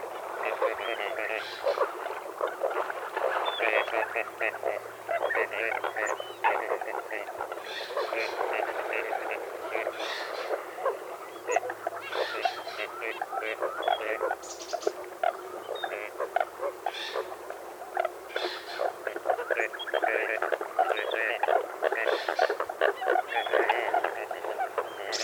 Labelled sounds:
Gadwall (Mareca strepera)
- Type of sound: call